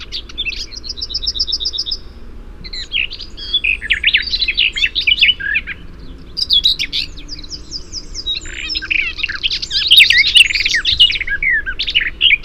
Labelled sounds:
Garden Warbler (Sylvia borin)
- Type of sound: song